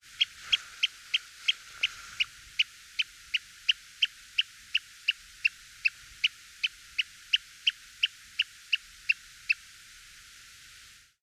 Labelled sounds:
Slender-billed Miner (Geositta tenuirostris)
- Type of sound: song
- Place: Pomacocha Lake, Junín, Peru
- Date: 2008-08-08 10:00
- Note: ID certainty 100%. End of song. (Archiv. tape 539 side A track 82 seq. A)